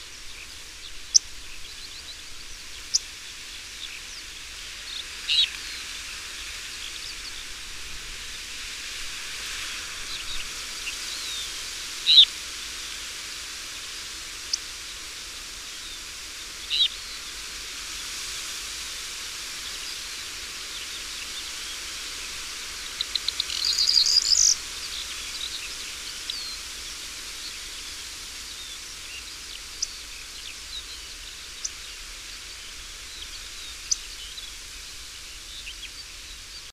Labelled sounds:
Corn Bunting (Emberiza calandra)
- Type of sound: call